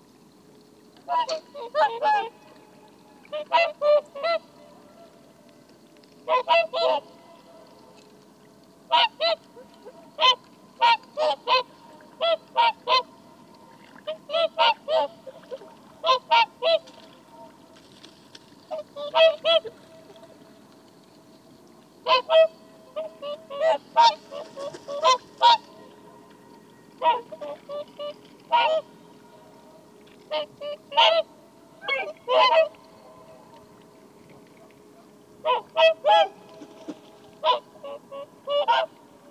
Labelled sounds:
Whooper Swan (Cygnus cygnus)
- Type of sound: alarm call